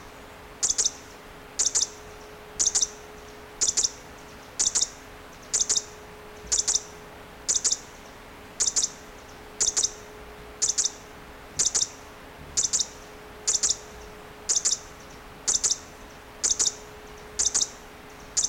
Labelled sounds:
Lesser Violetear (Colibri cyanotus)
- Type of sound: song